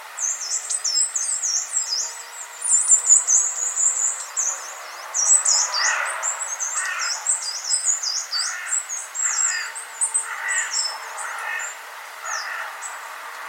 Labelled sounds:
Coal Tit (Periparus ater)
- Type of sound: alarm call, call
- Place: Briteiros (Santo Estêvão), Guimarães, Braga, Portugal
- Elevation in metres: 130
- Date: 2022-11-05 13:16